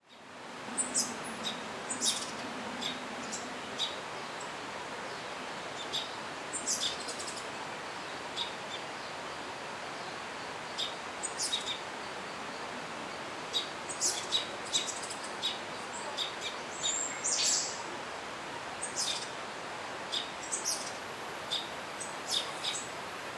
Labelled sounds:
Lemon-rumped Tanager (Ramphocelus icteronotus)
- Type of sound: call, song
- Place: Otongachi Reserve, Ecuador
- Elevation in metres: 850
- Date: 2023-07-12 17:30